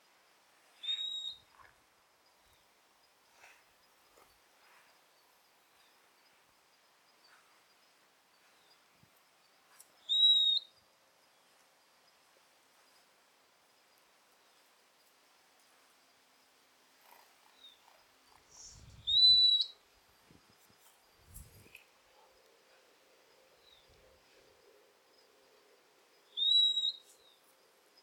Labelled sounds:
Southern Beardless Tyrannulet (Camptostoma obsoletum)
- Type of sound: call
- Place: Santa Ana, Dpto. Federación, Entre Ríos [S 30º 54' 31.25''; W 57º 55' 18.31''], Argentina
- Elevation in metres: 42
- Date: 2009-05-09 10:38